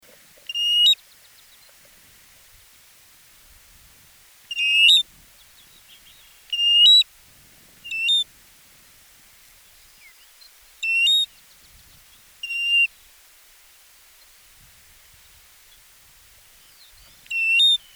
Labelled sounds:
American Golden Plover (Pluvialis dominica)
- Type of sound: call
- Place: Denali Highway MP13-41, Valdez-Cordova County (near Delta Junction), Alaska, United States
- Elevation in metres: 850
- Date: 2015-06-08 08:01